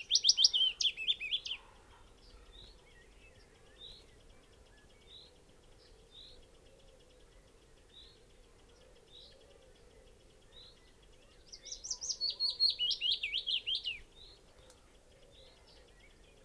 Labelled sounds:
Willow Warbler (Phylloscopus trochilus)
- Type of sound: song